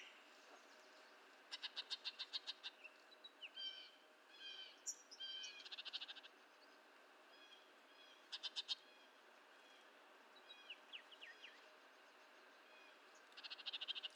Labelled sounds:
Baltimore Oriole (Icterus galbula)